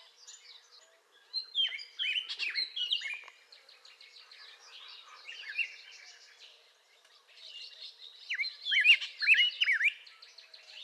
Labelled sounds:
Yellow Grosbeak (Pheucticus chrysopeplus)